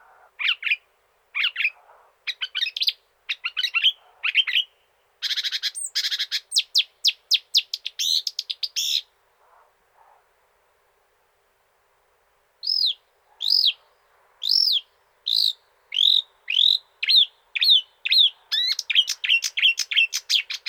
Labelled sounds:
Marsh Warbler (Acrocephalus palustris)
- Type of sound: song